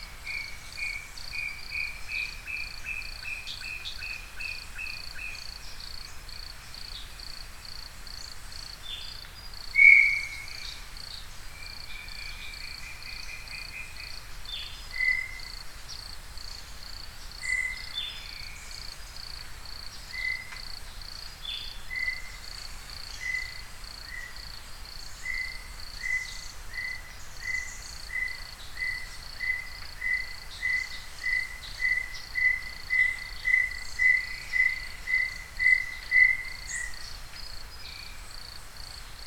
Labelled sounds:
Brown Tinamou (Crypturellus obsoletus)
- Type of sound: song